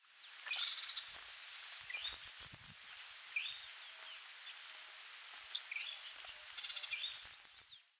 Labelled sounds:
Melodious Warbler (Hippolais polyglotta)
- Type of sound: call
- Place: Kati, Koulikoro, Mali
- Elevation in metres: 550
- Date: 2018-10-28 10:30